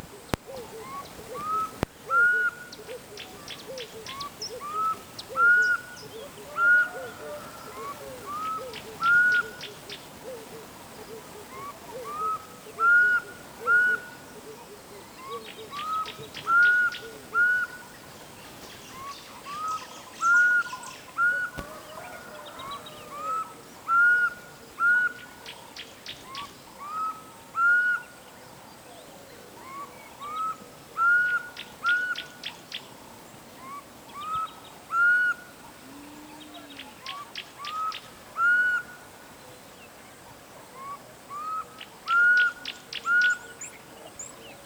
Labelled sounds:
Black Cuckoo (Cuculus clamosus)
- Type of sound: song
- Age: adult
- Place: West Kochia (near Homa Bay), Rangwe, Homa Bay County, Kenya
- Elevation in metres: 1300
- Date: 2023-06-01 07:30